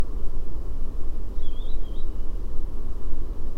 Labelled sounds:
Green Sandpiper (Tringa ochropus)
- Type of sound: nocturnal flight call
- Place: Rosslare Harbour, Wexford, County Wexford, Ireland
- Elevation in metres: 20
- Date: 2022-08-15 00:30